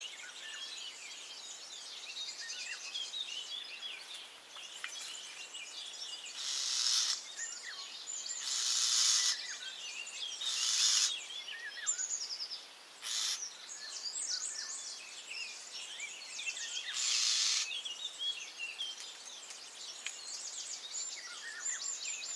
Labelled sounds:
Common Nightingale (Luscinia megarhynchos)
- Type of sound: call
- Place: Valle del Guadiato (near Villaviciosa de Córdoba), Córdoba, Andalucía, Spain
- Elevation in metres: 320
- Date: 2019-05-20